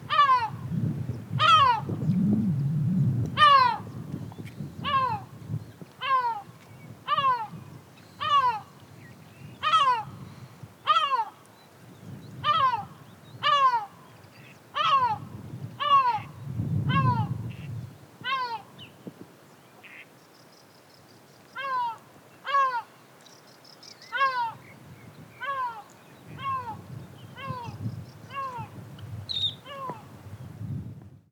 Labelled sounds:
Yellow-legged Gull (Larus michahellis)
- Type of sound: flight call